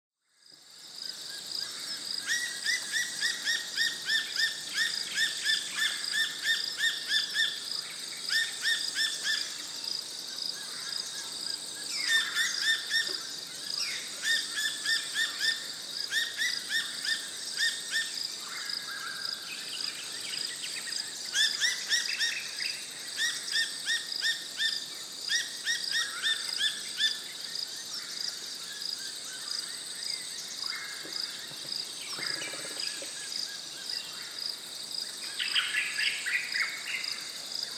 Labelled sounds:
Lewin's Honeyeater (Meliphaga lewinii)
- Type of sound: alarm call
- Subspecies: amphochlora
- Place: Koombooloomba, Tablelands Regional, Queensland, Australia
- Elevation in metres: 700
- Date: 2020-01-19 08:00